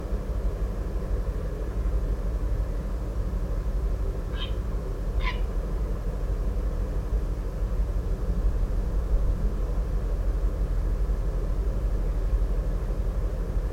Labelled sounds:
Purple Heron (Ardea purpurea)
- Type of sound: nocturnal flight call
- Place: Devesa de L'Albufera, Valencia, Spain
- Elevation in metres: 0
- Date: 2024-04-02 03:30